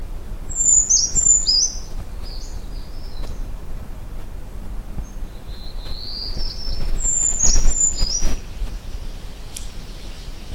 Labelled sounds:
Brown Creeper (Certhia americana)
- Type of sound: song
- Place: Tofino Airport, Canada
- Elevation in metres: 10
- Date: 2011-06-14 14:40
- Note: song phrase isolated, filtered, amplified